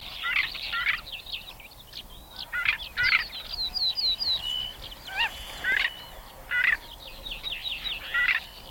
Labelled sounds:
Finsch's Wheatear (Oenanthe finschii)
- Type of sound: alarm call
- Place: Korkuteli, Korkuteli, Antalya, Turkey
- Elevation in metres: 1000
- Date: 2015-06-01 07:00